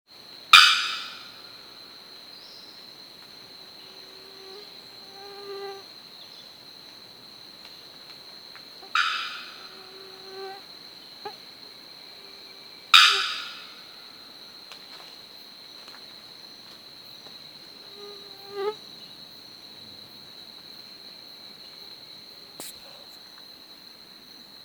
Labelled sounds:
Bearded Bellbird (Procnias averano)
- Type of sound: song
- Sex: male
- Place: Asa Wright Nature Centre, Trinidad & Tobago
- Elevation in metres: 300
- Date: 2014-07-25 06:30
- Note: Two birds singing/calling and the closest is sitting in a tree directly above me. Recorded from the Discovery Trail at Asa Wright Nature Centre, Trinidad. Recorded with a mobile phone (Samsung Galaxy S3). Original file format converted to mp3-format. After upload I have today (6th og July 201) changed the metadata for sound type from 'call' to 'song'